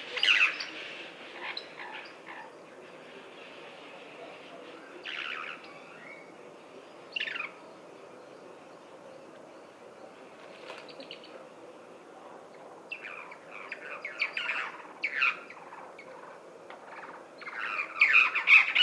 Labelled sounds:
White-fronted Amazon (Amazona albifrons)